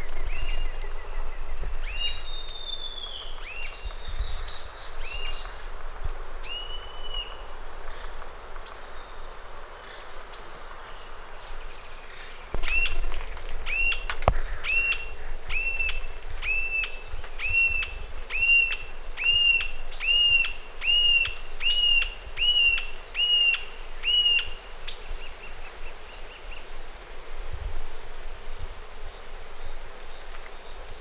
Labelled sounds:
Bluish-fronted Jacamar (Galbula cyanescens)
- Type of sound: song